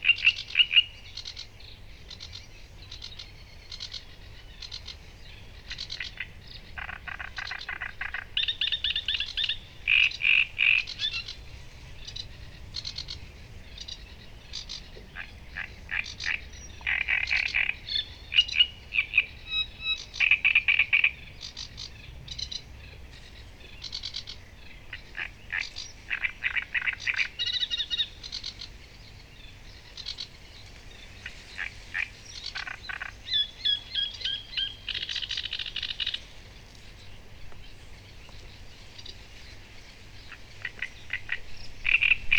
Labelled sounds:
Great Reed Warbler (Acrocephalus arundinaceus)
- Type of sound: song